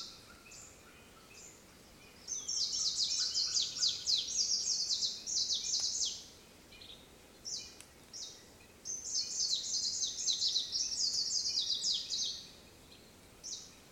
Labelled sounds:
Greenish Warbler (Phylloscopus trochiloides)
- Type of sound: song